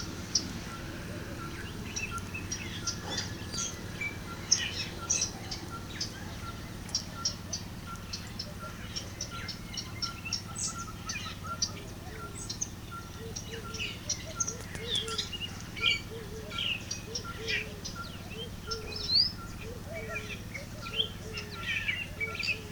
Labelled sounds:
Greater Blue-eared Starling (Lamprotornis chalybaeus)